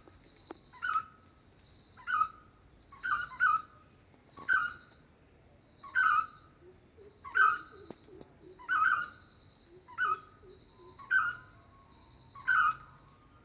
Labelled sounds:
Yellow-fronted Barbet (Psilopogon flavifrons)